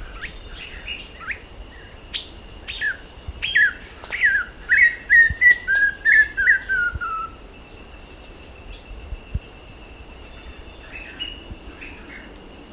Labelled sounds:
Grey-headed Bristlebill (Bleda canicapillus)